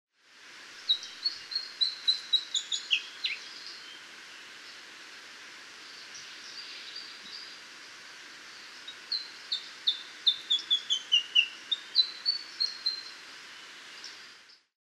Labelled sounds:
Olive Sunbird (Cyanomitra olivacea)
- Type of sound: song
- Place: Magamba forest reserve, Tanga, Tanzania
- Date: 2019-11-01 17:00